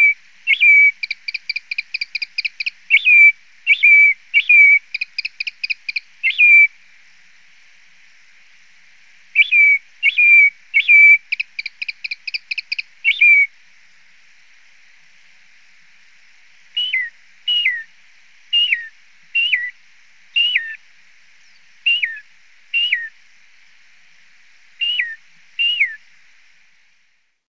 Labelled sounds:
Patagonian Mockingbird (Mimus patagonicus)
- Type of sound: song